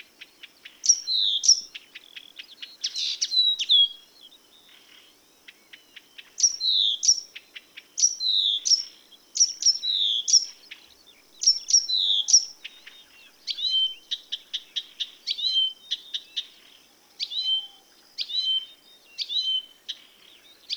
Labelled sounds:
Blyth's Reed Warbler (Acrocephalus dumetorum)